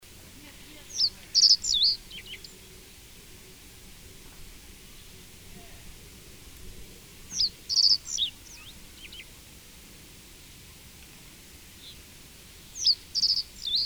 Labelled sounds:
Common Reed Bunting (Emberiza schoeniclus)
- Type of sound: song
- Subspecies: schoeniclus
- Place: Modlin - Estuary of Narew and Wkra Rivers, Poland
- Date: 2011-03-26 12:00